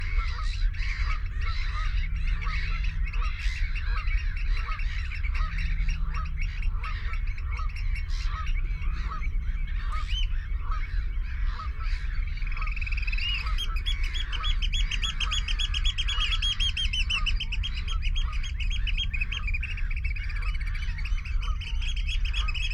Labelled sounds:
Black-headed Gull (Chroicocephalus ridibundus)
- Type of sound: call
- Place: Suffolk Coastal District, Suffolk, England, United Kingdom
- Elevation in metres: 0
- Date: 2004-04-15 07:15